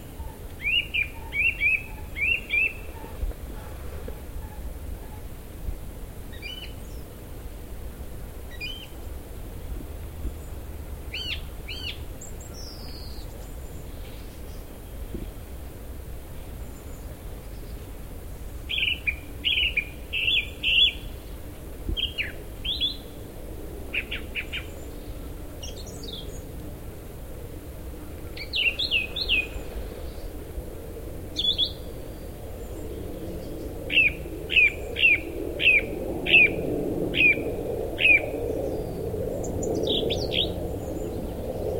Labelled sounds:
Song Thrush (Turdus philomelos)
- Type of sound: song